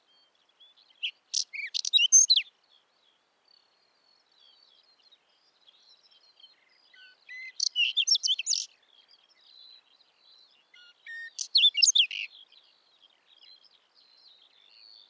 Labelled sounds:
Whinchat (Saxicola rubetra)
- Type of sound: song